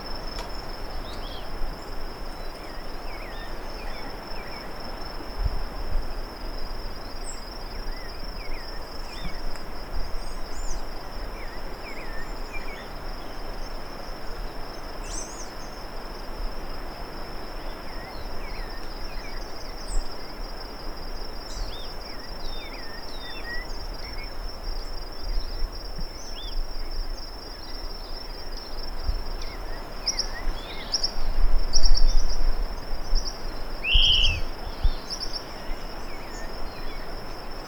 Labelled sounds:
Yellow-bellied Elaenia (Elaenia flavogaster)
- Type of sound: call